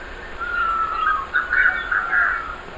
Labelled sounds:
White-shouldered Ibis (Pseudibis davisoni)
- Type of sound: call
- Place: Tmat Boey, Preah Vihear Province, Cambodia
- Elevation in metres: 70
- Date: 2015-02-07 07:30